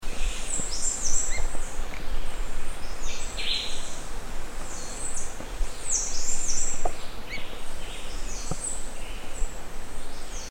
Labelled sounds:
Lesser Antillean Pewee (Contopus latirostris)
- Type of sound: call
- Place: Rio Abajo State Forest, Puerto Rico
- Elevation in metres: 340
- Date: 2014-03-04 10:03
- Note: Two very soft and brief pip notes. Bird well seen and photographed. Habitat is humid montane forest 25-30m high